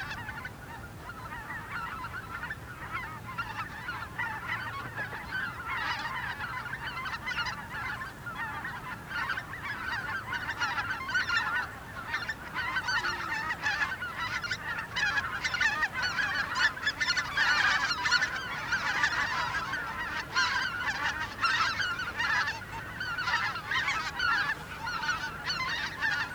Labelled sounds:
Greater White-fronted Goose (Anser albifrons)
- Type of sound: flight call